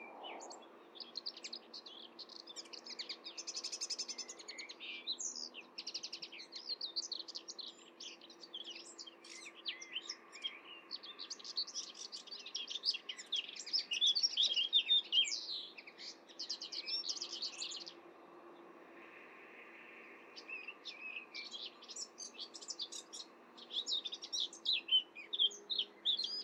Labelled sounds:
Common Linnet (Linaria cannabina)
- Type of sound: song